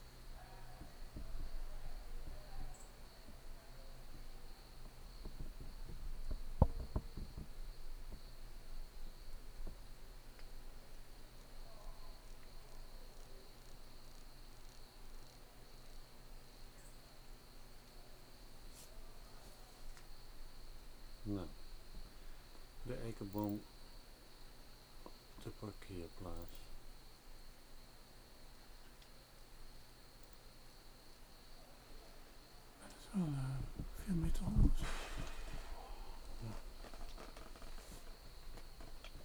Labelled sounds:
Italian Ornate Bush-cricket (Metaplastes pulchripennis)
- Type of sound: calling song